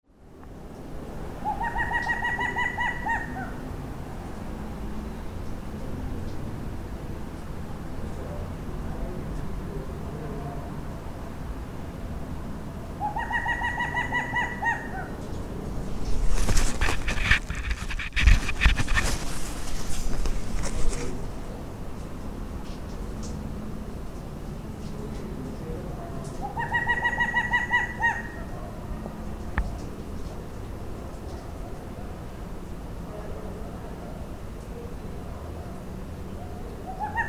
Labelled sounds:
Koepcke's Screech Owl (Megascops koepckeae)
- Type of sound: song
- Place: Hoya de Loja - Campus UTPL, Ecuador
- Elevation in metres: 2100
- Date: 2018-02-08 21:00
- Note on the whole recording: First documented records of Megascops koepckeae in Ecuador. Recorded on February 9, 2018 - provided by Paul Székely